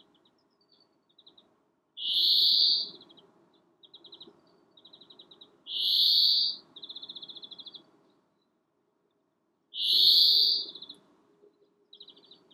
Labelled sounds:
European Greenfinch (Chloris chloris)
- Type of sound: song